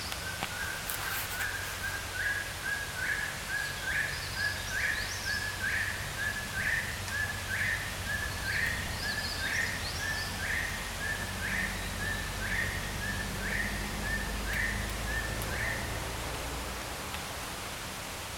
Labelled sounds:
Crimson-headed Partridge (Haematortyx sanguiniceps)
- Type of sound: call
- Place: Mt Kinabalu Nr Park HQ Sabah, Malaysia
- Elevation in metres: 1600
- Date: 2018-03-31 10:00